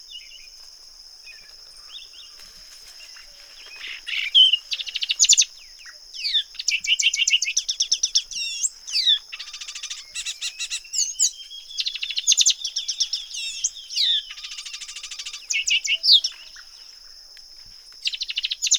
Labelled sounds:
Black-and-white Seedeater (Sporophila luctuosa)
- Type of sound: song